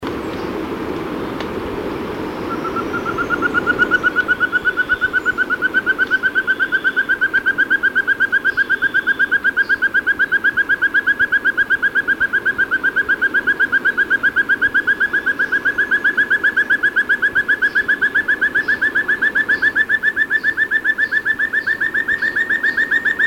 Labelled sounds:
Barred Antthrush (Chamaeza mollissima)
- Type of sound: song
- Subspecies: mollissima
- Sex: male
- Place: Sucumbíos: Quebrada Las Ollas, Ecuador
- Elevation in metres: 2150
- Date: 1991-09-19